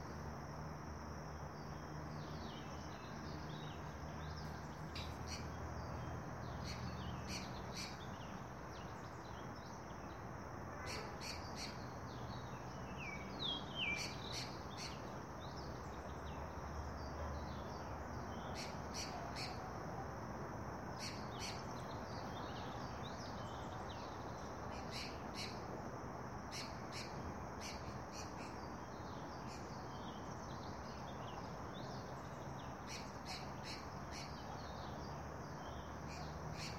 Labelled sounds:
Abyssinian Thrush (Turdus abyssinicus)
- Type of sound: call